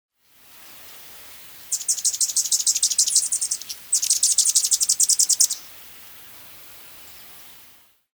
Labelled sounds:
Anna's Hummingbird (Calypte anna)
- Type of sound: flight call
- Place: Montgomery-Waller Community Park, San Diego, California, United States
- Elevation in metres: 40
- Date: 2021-12-16 08:52
- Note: two